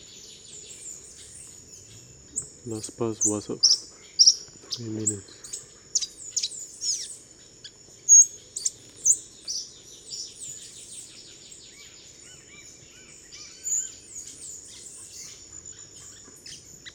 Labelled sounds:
Scaly-breasted Hummingbird (Phaeochroa cuvierii)
- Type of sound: song